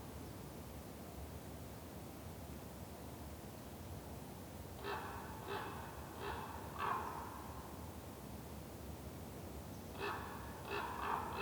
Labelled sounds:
Northern Raven (Corvus corax)
- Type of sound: call